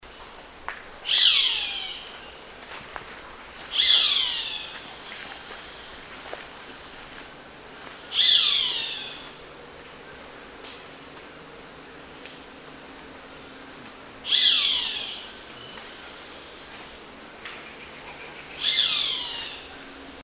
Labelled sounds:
Roadside Hawk (Rupornis magnirostris)
- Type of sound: call
- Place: Takalik Abaj archeological site, Guatemala
- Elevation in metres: 600
- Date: 2013-03-05 13:30
- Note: Calling from a patch of thick forest